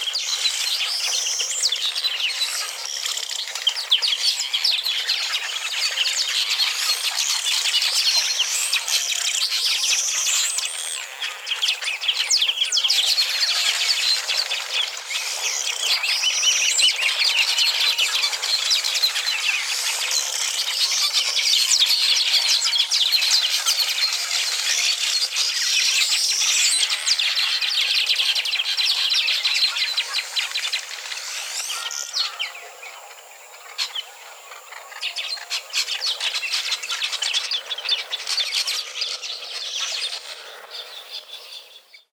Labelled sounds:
Village Weaver (Ploceus cucullatus)